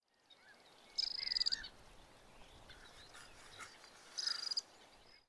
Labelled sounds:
Temminck's Stint (Calidris temminckii)
- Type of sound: flight call
- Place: Salinõmme, Hiiumaa vald, Hiiu maakond, Estonia
- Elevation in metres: 10
- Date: 2020-05-24 06:30